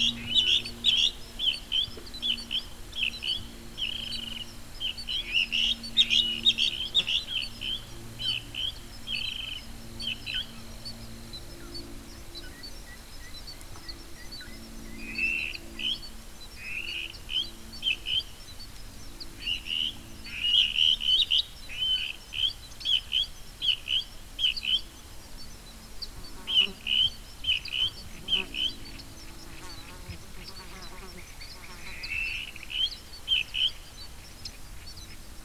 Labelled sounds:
Plumbeous Rail (Pardirallus sanguinolentus)
- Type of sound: song